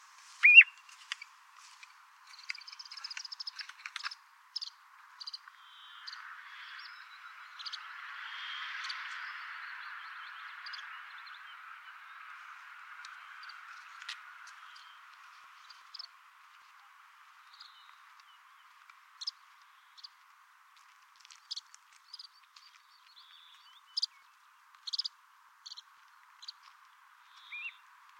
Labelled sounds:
Temminck's Stint (Calidris temminckii)
- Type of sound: alarm call, call
- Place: Kautokeino, Finnmark, Norway
- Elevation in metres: 320
- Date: 2016-06-29 05:30
- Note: Telinga Pro-x,zoom H5